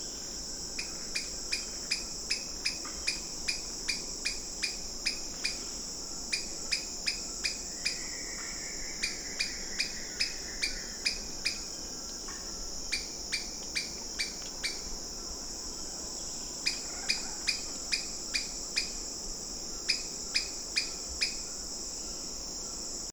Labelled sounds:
White-eyed Tody-Tyrant (Hemitriccus zosterops)
- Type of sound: call